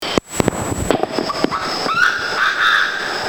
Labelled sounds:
Chinese Francolin (Francolinus pintadeanus)
- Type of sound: song
- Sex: male
- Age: adult
- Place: Saw, Gangaw, Magway Region, Myanmar
- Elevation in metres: 440
- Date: 1999-03-27 12:30